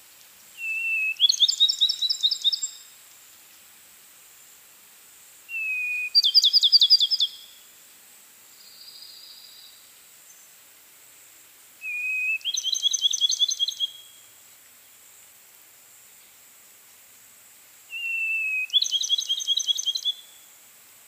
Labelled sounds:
Bachman's Sparrow (Peucaea aestivalis)
- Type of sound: song